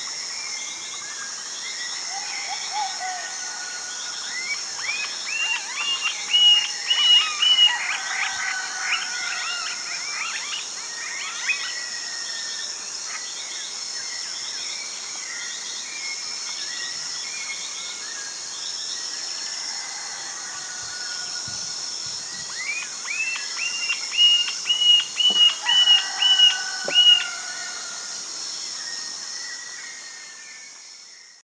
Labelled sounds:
Bluish-fronted Jacamar (Galbula cyanescens)
- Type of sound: Song